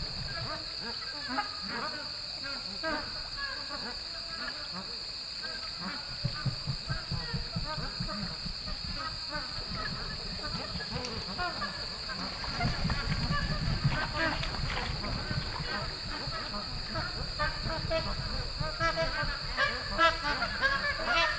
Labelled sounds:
Magpie Goose (Anseranas semipalmata)
- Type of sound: call